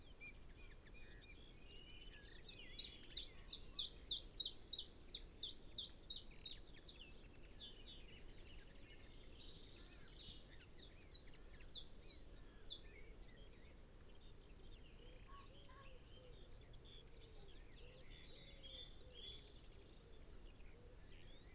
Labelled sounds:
Common Chiffchaff (Phylloscopus collybita)
- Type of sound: song
- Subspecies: collybita
- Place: Ryedale District (near West Lutton), North Yorkshire, England, United Kingdom
- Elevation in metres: 100
- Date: 2022-04-16 06:33